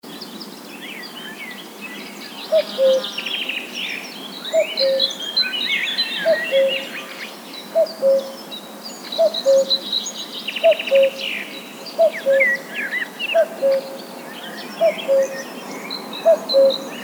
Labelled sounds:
Common Cuckoo (Cuculus canorus)
- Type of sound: song
- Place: Naturpark Stromberg-Heuchelberg, Baden-Württemberg, Germany
- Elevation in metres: 220
- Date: 2014-04-20 18:00
- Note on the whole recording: Perched on tree among the reeds. Prior to recording Cuckoo was singing inside, then at the edge of the forest